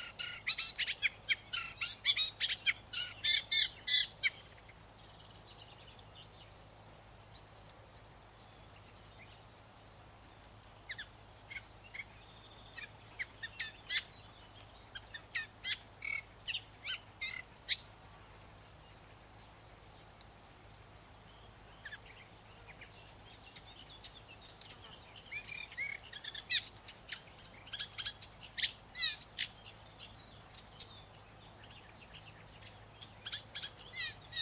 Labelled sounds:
Eurasian Reed Warbler (Acrocephalus scirpaceus)
- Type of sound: song